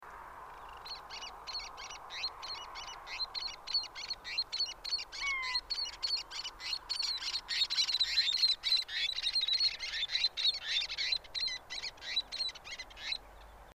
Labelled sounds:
Least Tern (Sternula antillarum)
- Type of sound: call
- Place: Delmarva Peninsula (near Chincoteague), Accomack County, Virginia, United States
- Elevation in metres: 0
- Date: 2021-05-07 08:16